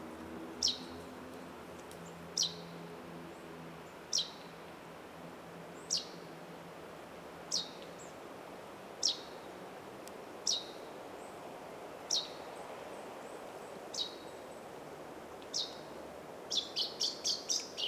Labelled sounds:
Common Chaffinch (Fringilla coelebs)
- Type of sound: begging call, call
- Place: Gmina Rydzyna (near Nowa Wieś), Leszno County, Greater Poland Voivodeship, Poland
- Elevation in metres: 120
- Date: 2023-07-31 18:30